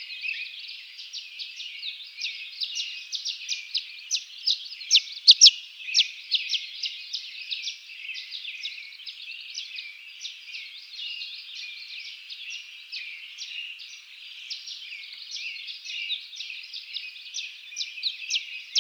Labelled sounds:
Violet-green Swallow (Tachycineta thalassina)
- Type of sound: flight call